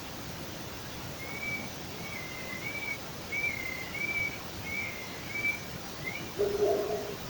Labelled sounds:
Eurasian Stone-curlew (Burhinus oedicnemus)
- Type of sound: call
- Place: Cuenca Alta del Manzanares (near Soto del Real), Madrid, Comunidad de Madrid, Spain
- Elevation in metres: 950
- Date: 2020-04-13 00:30
- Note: Grabación realizada durante la noche en urbanización con zonas ajardinadas y colindante con pastizales